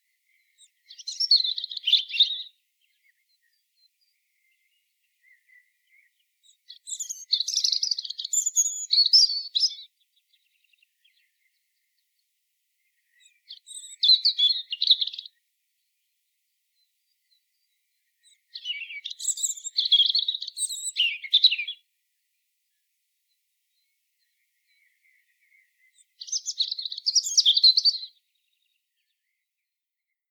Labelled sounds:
European Robin (Erithacus rubecula)
- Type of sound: song